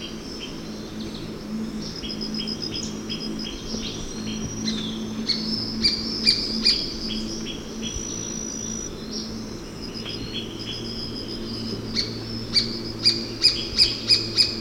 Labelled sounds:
Uniform Treehunter (Thripadectes ignobilis)
- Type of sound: song